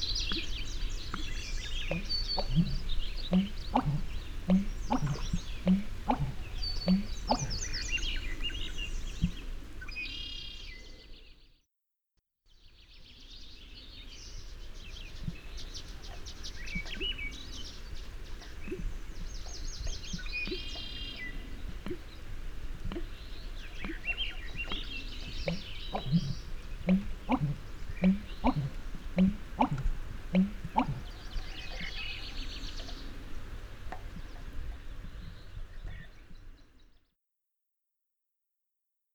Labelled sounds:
American Bittern (Botaurus lentiginosus)
- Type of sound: song
- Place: Fraser-Fort George F (near Willow River), Fraser-Fort George, British Columbia, Canada
- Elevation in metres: 600
- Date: 2017-06-09 13:30
- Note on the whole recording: ~1 minute of silence was removed from the recording (at volume fade & rise)